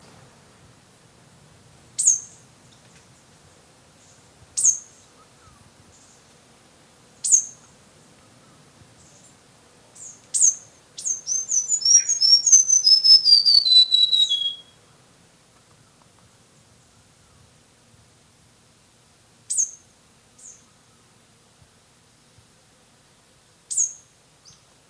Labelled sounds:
White-rimmed Warbler (Myiothlypis leucoblephara)